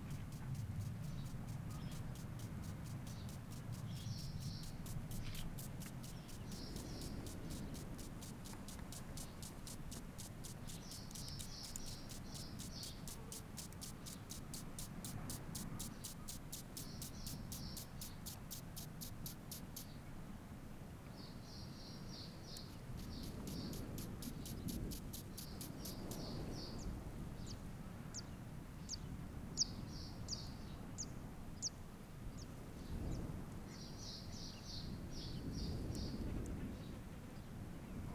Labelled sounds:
Sicilian Match Grasshopper (Ochrilidia sicula)
- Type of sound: calling song